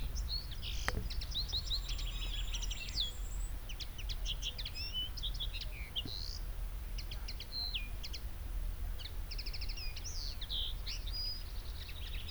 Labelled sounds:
Common Linnet (Linaria cannabina)
- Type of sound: song
- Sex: male
- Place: Trento, Provincia di Trento, Trentino-Alto Adige, Italy
- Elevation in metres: 1600
- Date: 2017-05-14 12:20